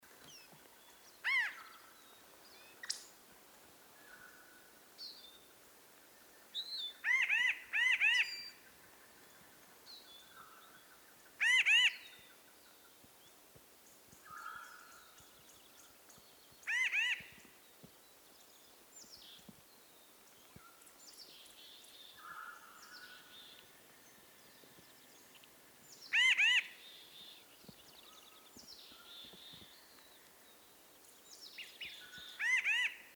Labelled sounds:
Pinyon Jay (Gymnorhinus cyanocephalus)
- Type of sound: call
- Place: La Corona Arriba, Sierra San Pedro Martir, Baja California, Mexico
- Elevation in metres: 2400
- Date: 2006-05-11